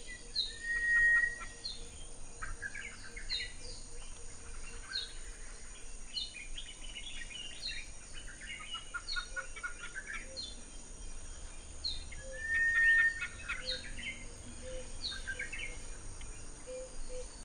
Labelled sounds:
Brown Illadopsis (Illadopsis fulvescens)
- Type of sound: song